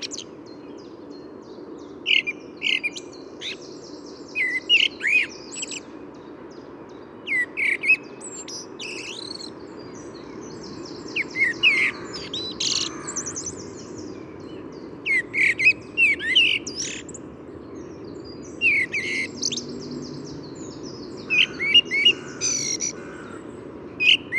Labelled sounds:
Common Blackbird (Turdus merula)
- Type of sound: song